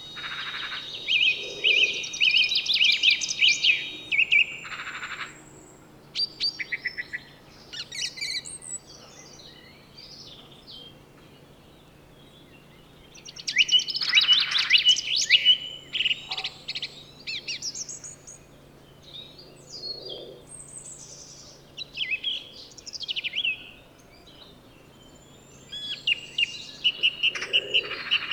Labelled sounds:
Song Thrush (Turdus philomelos)
- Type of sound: song